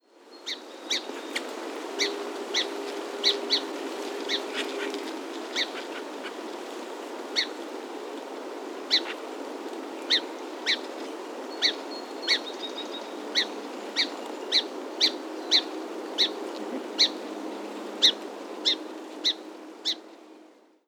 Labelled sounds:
Song Sparrow (Melospiza melodia)
- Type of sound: call
- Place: Baywood-Los Osos, Pecho Willows, San Luis Obispo County, California, United States
- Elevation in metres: 10
- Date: 2018-09-08 14:36
- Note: (Recorded with Marantz PMD 661, Sennheiser ME62, 24 inch Roché parabola)